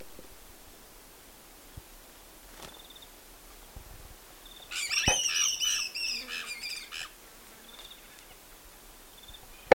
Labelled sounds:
Dusky-capped Flycatcher (Myiarchus tuberculifer)
- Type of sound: call, interaction between two birds
- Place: Aliso Spring, Pima County, Arizona, United States
- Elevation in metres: 1800
- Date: 2016-06-17 07:30